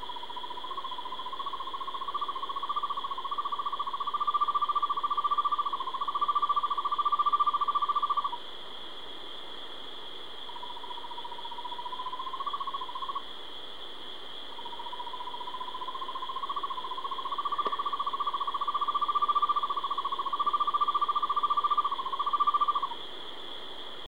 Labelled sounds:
Buff-fronted Owl (Aegolius harrisii)
- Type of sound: song